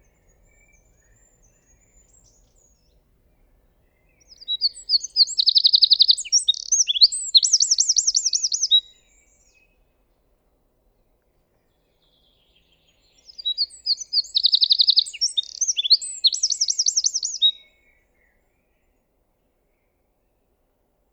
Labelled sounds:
Eurasian Wren (Troglodytes troglodytes)
- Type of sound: song